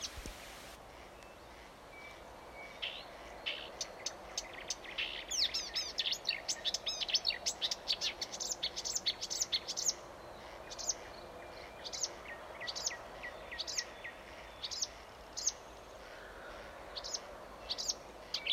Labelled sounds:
Marsh Warbler (Acrocephalus palustris)
- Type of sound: song
- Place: Herrebrotippen, Norrköping municipality, Östergötland county, Sweden
- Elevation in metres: 30
- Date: 2020-05-28 01:00